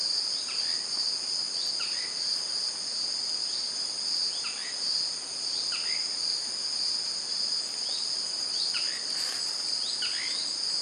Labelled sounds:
Blue-crowned Manakin (Lepidothrix coronata)
- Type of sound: song
- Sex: male
- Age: adult
- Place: Linha C-1, Porto Velho-Humaità road, Rondônia, Brazil
- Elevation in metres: 90
- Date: 2023-08-06 16:27
- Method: in the hand